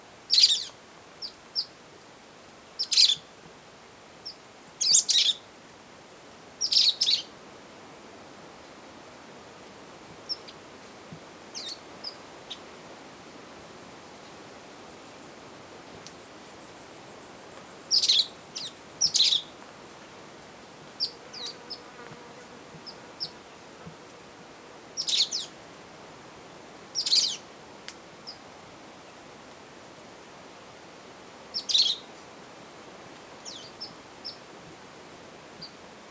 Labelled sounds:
Mauritius Grey White-eye (Zosterops mauritianus)
- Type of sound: call
- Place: Black River, Mauritius
- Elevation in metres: 140
- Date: 2014-11-12 11:00
- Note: Pishing used. Zoom H2n (LoCut, 24/96). Audacity (Highpass filter set at 500Hz/6dB ; amplification with peak at -6dB)